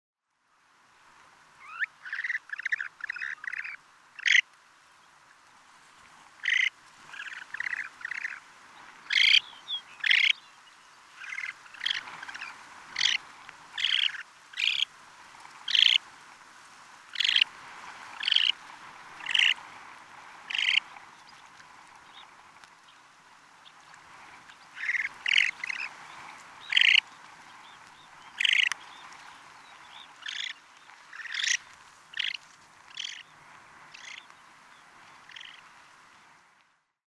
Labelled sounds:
Long-billed Dowitcher (Limnodromus scolopaceus)
- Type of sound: call
- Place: Barrow, North Slope, Alaska, United States
- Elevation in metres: 0
- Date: 2016-06-13 06:00